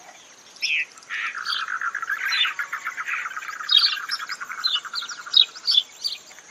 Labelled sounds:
Chotoy Spinetail (Schoeniophylax phryganophilus)
- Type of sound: song
- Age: adult
- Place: Parque Estadual do Esphinillo Barra do Quaraí, Brazil
- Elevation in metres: 70
- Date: 2021-11-04 17:36